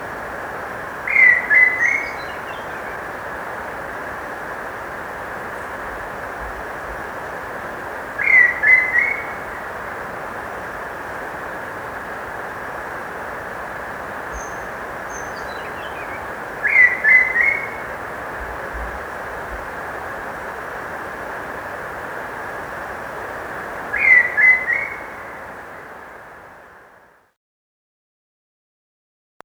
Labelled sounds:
Brown Tinamou (Crypturellus obsoletus)
- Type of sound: song